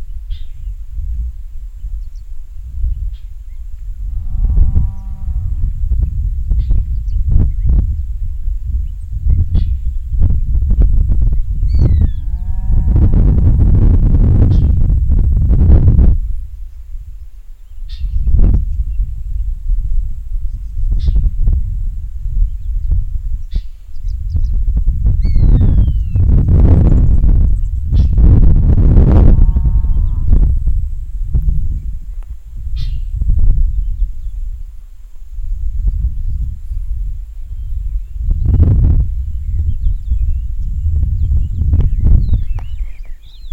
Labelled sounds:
Sooty Chat (Myrmecocichla nigra)